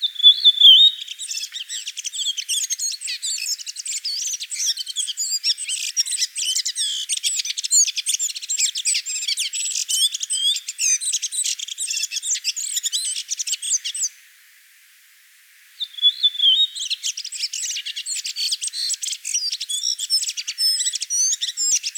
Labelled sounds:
Redwing (Turdus iliacus)
- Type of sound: song